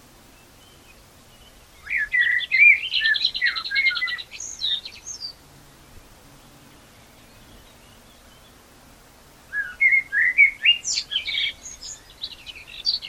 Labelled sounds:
Common Blackbird (Turdus merula)
- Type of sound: song